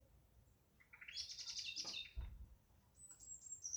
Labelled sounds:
Common Blackbird (Turdus merula)
- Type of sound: alarm call
- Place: Garden, Poland
- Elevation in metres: 128
- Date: 2022-03-27 18:30
- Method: in the hand
- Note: It was quite dark